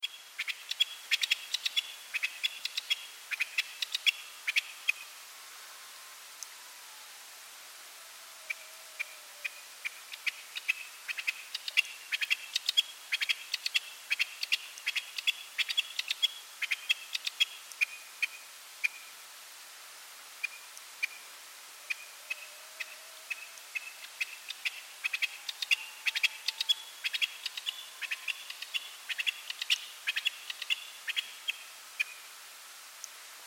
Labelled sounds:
Rock Partridge (Alectoris graeca)
- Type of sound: song
- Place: La Salette-Fallavaux, Isère, Auvergne-Rhône-Alpes, France
- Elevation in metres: 1900
- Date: 2014-05-04 09:00